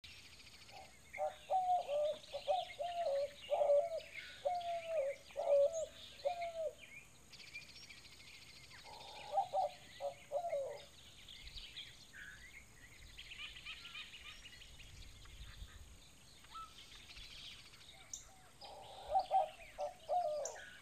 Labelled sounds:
White-winged Dove (Zenaida asiatica)
- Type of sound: song
- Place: Kickapoo Cavern State Park, Texas, United States
- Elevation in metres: 550
- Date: 2016-04-14 13:00
- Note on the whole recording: bird singing from a dead tree near the road